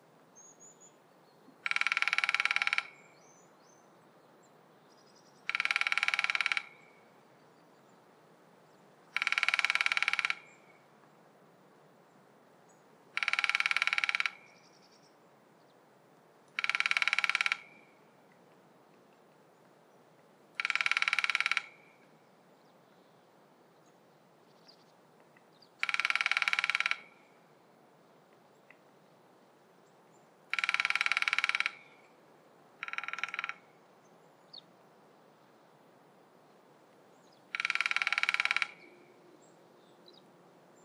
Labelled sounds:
Lesser Spotted Woodpecker (Dryobates minor)
- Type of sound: drumming
- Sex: male
- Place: Dahme-Spreewald (near Heidesee), Brandenburg, Germany
- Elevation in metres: 40
- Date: 2020-02-17 08:15